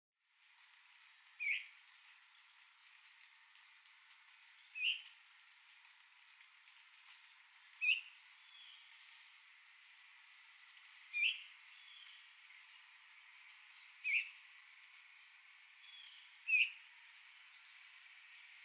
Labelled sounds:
Veery (Catharus fuscescens)
- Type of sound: call
- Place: Oak Hammock Trail, Merritt Island NWR, Brevard County, Florida, United States
- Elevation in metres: 0
- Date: 2013-09-24 07:52